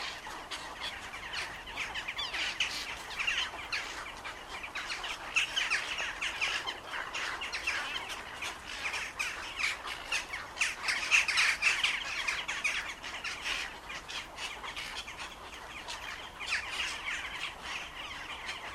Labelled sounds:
Western Cattle Egret (Bubulcus ibis)
- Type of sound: call